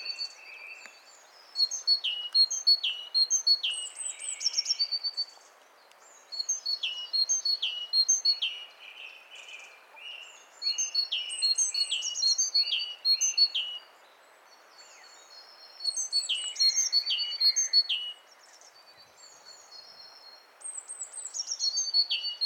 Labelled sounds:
Great Tit (Parus major)
- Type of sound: song